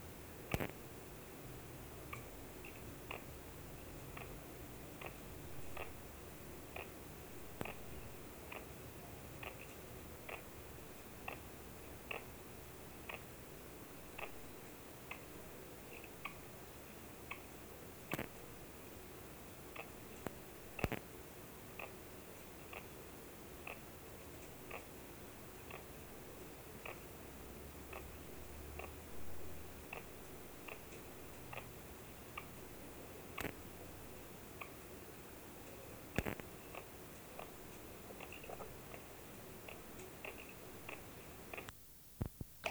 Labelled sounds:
Poecilimon inflatus